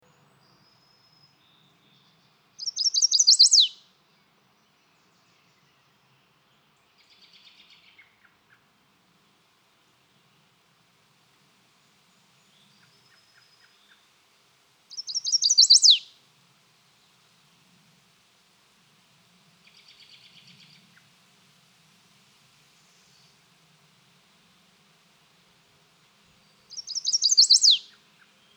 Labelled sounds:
Chestnut-sided Warbler (Setophaga pensylvanica)
- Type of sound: song
- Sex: male
- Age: adult
- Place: Lancy Brook Wetlands Brookline / Mason, Hillsborough County, New Hampshire, United States
- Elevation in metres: 110
- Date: 2020-06-13 09:30